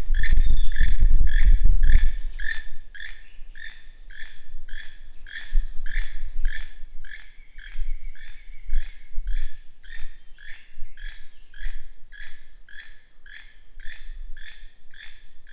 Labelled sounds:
Keel-billed Toucan (Ramphastos sulfuratus)
- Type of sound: song